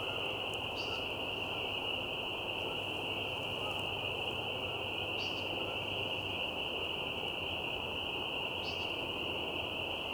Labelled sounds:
American Woodcock (Scolopax minor)